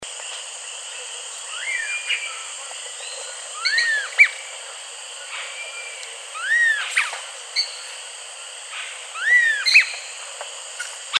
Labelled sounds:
White-rumped Sirystes (Sirystes albocinereus)
- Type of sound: song
- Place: Sacha Lodge, Sucumbios, Ecuador
- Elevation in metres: 250
- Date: 2009-07-04 11:10
- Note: Song from the same bird as XC94987, perched in the same Ceiba as the canopy tower